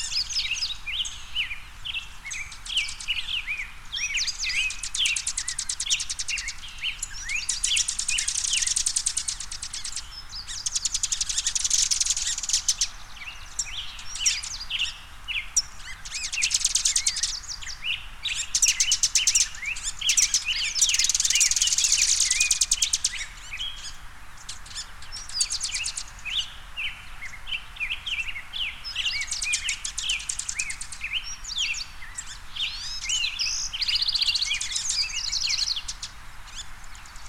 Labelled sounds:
Striped Sparrow (Oriturus superciliosus)
- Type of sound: song